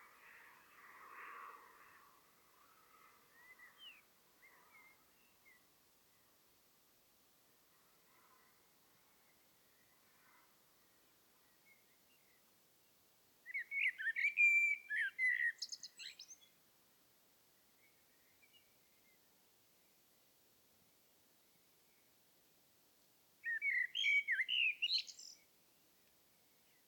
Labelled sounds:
Common Blackbird (Turdus merula)
- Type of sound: song